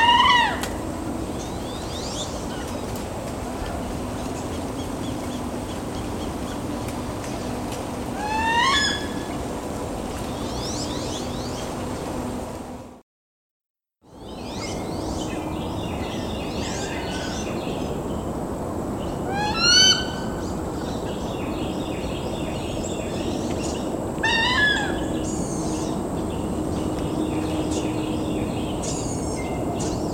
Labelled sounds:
Wood Duck (Aix sponsa)
- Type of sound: call